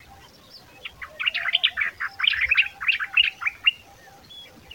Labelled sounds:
White-browed Bulbul (Pycnonotus luteolus)
- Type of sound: call, song
- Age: adult
- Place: Thailavaram, Kanchipuram, Tamil Nadu, India
- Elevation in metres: 50
- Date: 2019-12-22 07:30